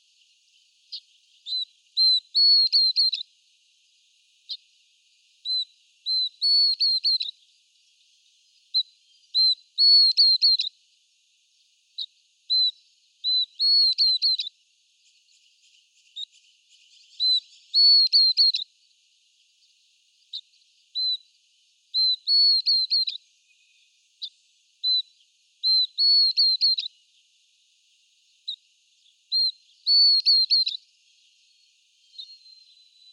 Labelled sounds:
Northern Beardless Tyrannulet (Camptostoma imberbe)
- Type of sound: song